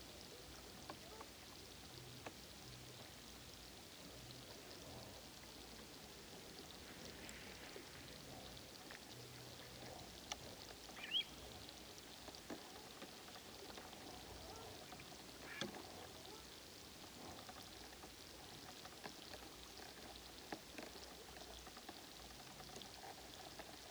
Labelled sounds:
Pacific Golden Plover (Pluvialis fulva)
- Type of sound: nocturnal flight call